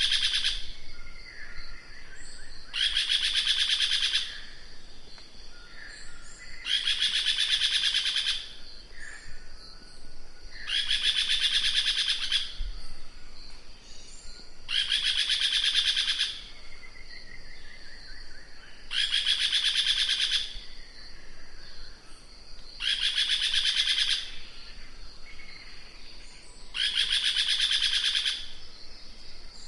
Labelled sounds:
Para Foliage-gleaner (Automolus paraensis)
- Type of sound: song